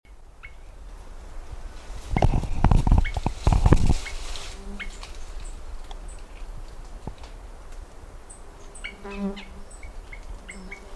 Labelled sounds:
Colombian Mountain Grackle (Macroagelaius subalaris)